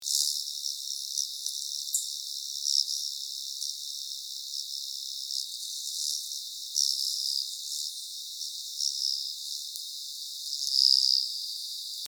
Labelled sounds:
White-bellied Woodstar (Chaetocercus mulsant)
- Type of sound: wing noise
- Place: Guango Lodge, Napo, Ecuador
- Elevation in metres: 2600
- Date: 2008-01-11 16:25
- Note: wing noise from a male visiting a feeder; river and road noise filtered out